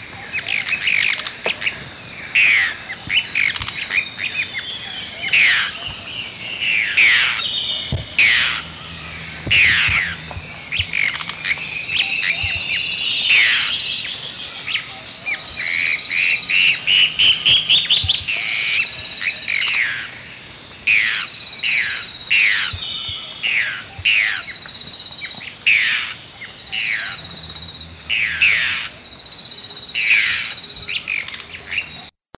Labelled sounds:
Dusky-throated Antshrike (Thamnomanes ardesiacus)
- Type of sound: call